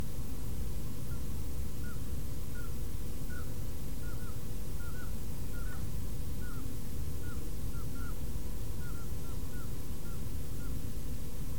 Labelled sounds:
Common Scoter (Melanitta nigra)
- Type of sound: flight call, nocturnal flight call
- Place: Great Britain (near Hunmanby), North Yorkshire, England, United Kingdom
- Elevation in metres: 60
- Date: 2021-04-12 23:34